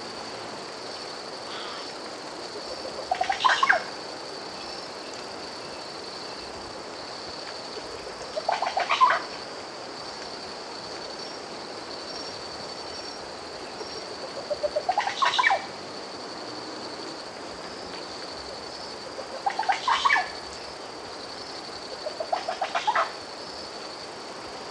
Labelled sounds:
Dusky-green Oropendola (Psarocolius atrovirens)
- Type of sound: song